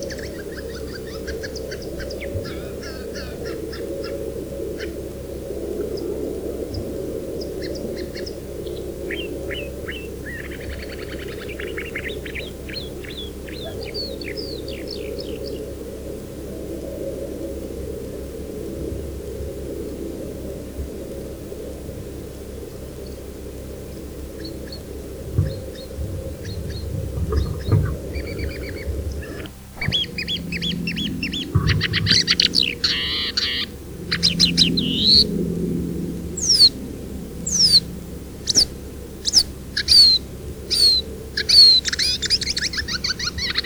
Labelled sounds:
Marsh Warbler (Acrocephalus palustris)